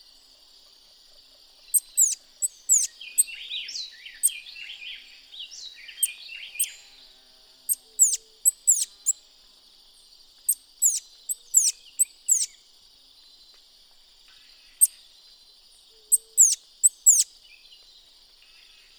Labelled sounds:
Buff-bellied Tanager (Thlypopsis inornata)
- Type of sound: dawn song